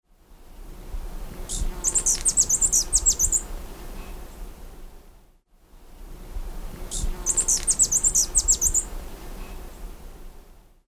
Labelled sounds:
Tyrian Metaltail (Metallura tyrianthina)
- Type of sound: call
- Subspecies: quitensis
- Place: Esmeraldas: Cayapachupa, Cordillera de Toisán, Cotacachi-Cayapas Ecological Reserve, Ecuador
- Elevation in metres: 3200